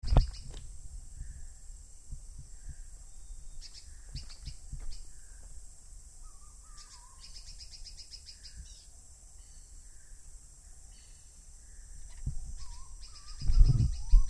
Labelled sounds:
Tawny-faced Gnatwren (Microbates cinereiventris)
- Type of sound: call
- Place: Buenaventura (near San Cipriano), Buenaventura, Valle del Cauca, Colombia
- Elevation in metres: 80
- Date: 2018-07-18 08:00
- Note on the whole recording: Originally uploaded as ID unknown. near the river - low in understory